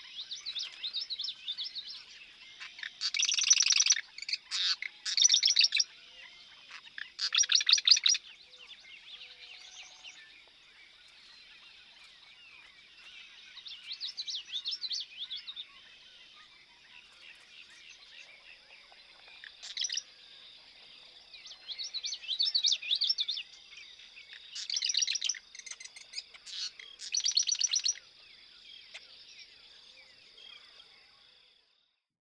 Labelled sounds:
Marsh Wren (Cistothorus palustris)
- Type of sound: song